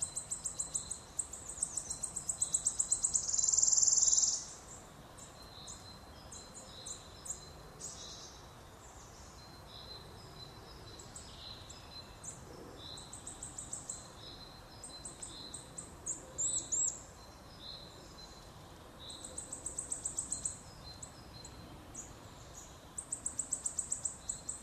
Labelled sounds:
Wood Warbler (Phylloscopus sibilatrix)